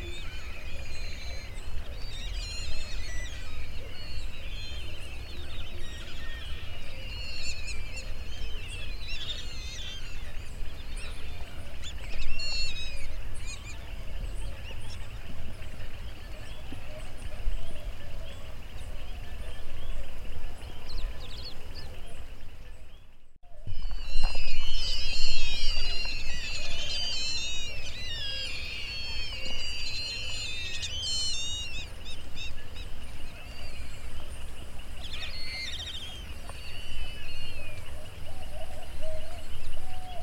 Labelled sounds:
West Indian Whistling Duck (Dendrocygna arborea)
- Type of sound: song